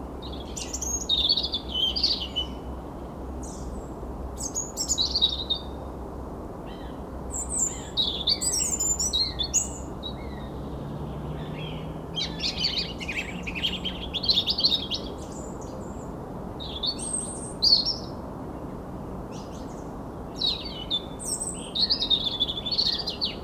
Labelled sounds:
European Robin (Erithacus rubecula)
- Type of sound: song